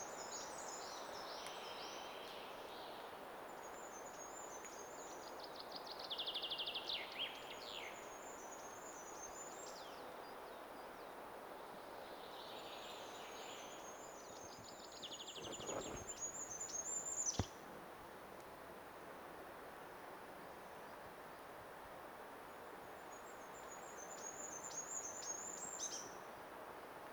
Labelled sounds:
Goldcrest (Regulus regulus)